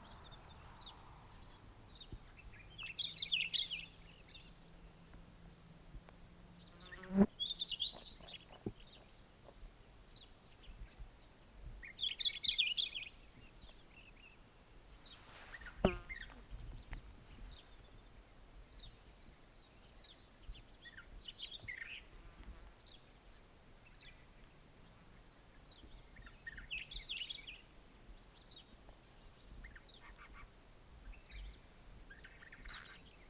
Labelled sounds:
Hume's Wheatear (Oenanthe albonigra)
- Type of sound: song